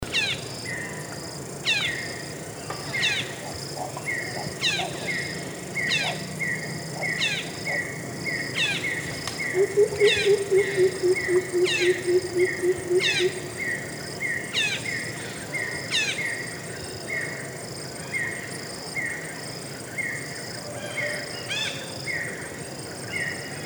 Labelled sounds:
Greater Coucal (Centropus sinensis)
- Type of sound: song
- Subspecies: intermedius
- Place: Cát Tiên National Park, Tân Phú, Dong Nai, Vietnam
- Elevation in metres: 140
- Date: 2014-03-15 17:31